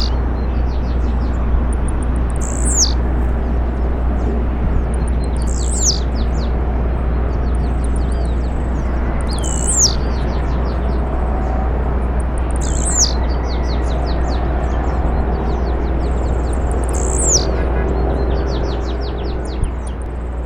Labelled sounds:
Blue-black Grassquit (Volatinia jacarina)
- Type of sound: song